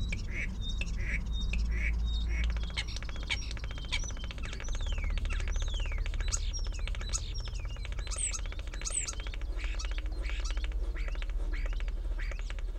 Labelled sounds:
Common Starling (Sturnus vulgaris)